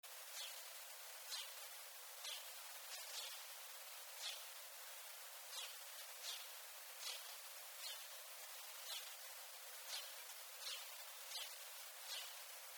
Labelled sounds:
House Sparrow (Passer domesticus)
- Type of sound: song
- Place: Glen Cove, Nassau, New York, United States
- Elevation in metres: 0
- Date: 2013-07-09 06:00